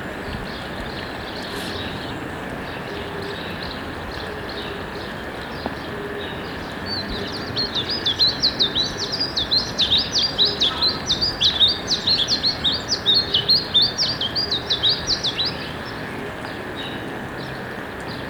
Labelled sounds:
Common Chiffchaff (Phylloscopus collybita)